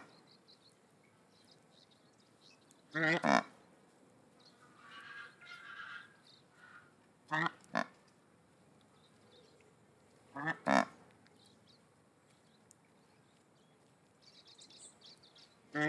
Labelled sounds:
Cape Barren Goose (Cereopsis novaehollandiae)
- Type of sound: call